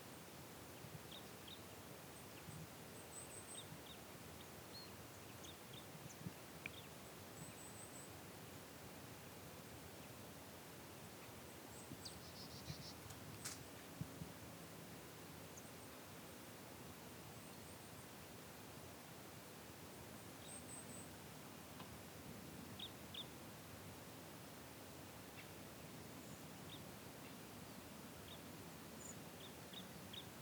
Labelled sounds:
Red Crossbill (Loxia curvirostra)